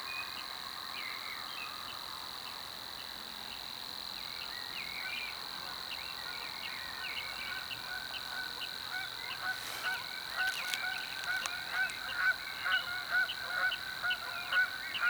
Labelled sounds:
Savi's Warbler (Locustella luscinioides)
- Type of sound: song